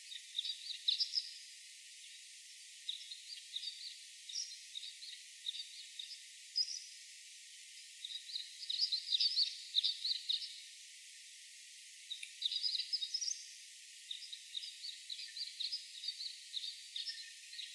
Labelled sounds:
Black-winged Snowfinch (Montifringilla adamsi)
- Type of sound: call